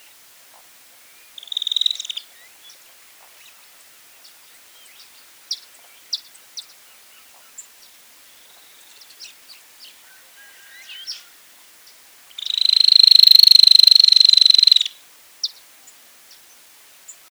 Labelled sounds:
Buff-breasted Earthcreeper (Upucerthia validirostris)
- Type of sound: song